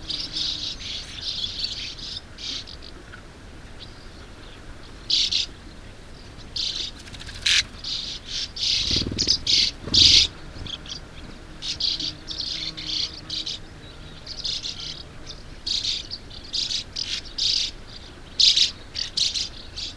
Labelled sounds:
Sand Martin (Riparia riparia)